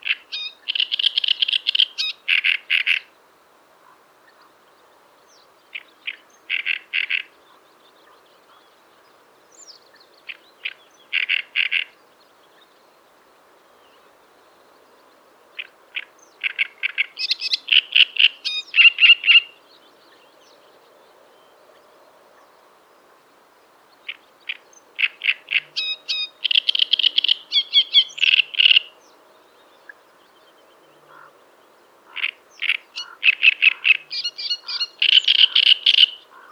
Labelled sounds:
Great Reed Warbler (Acrocephalus arundinaceus)
- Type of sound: song